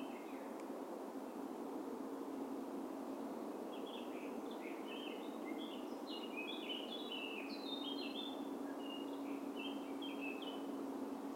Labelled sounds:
Eurasian Blackcap (Sylvia atricapilla)
- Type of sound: song